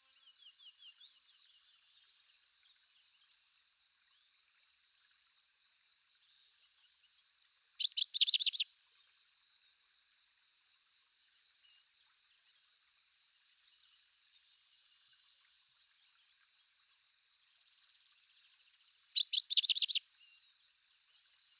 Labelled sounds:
Oaxaca Sparrow (Aimophila notosticta)
- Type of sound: song